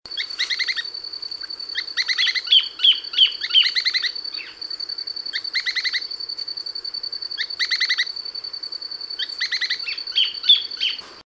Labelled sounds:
Spix's Spinetail (Synallaxis spixi)
- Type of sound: song
- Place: Intervales State Park. Residential area, Brazil
- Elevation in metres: 850
- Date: 2004-04-07 10:49